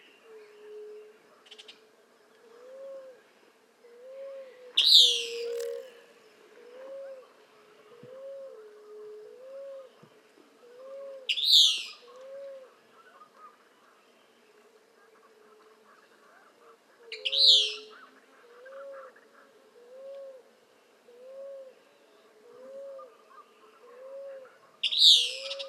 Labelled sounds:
Common Ground Dove (Columbina passerina)
- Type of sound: song